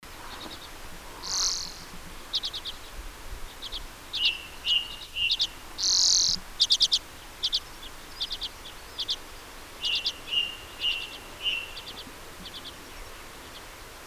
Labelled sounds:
Lesser Redpoll (Acanthis cabaret)
- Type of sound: flight call, song
- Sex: male
- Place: Karkonosze National Park (near Szklarska Poreba), jeleniogórski, Dolnoslaskie, Poland
- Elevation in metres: 1200
- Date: 2013-05-04 9:10
- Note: Song in the mating flight above semicolony